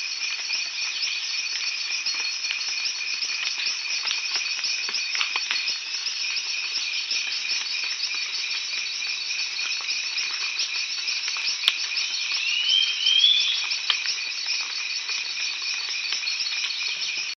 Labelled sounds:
Olivaceous Flatbill (Rhynchocyclus olivaceus)
- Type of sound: call